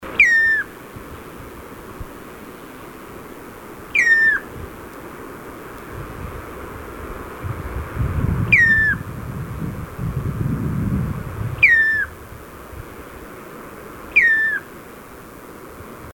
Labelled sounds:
Chestnut-crowned Antpitta (Grallaria ruficapilla)
- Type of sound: call
- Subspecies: ruficapilla
- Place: Cotopaxi: sw-slope Volcán Iliniza, Ecuador
- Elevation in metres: 3000
- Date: 1990-08-08 06:00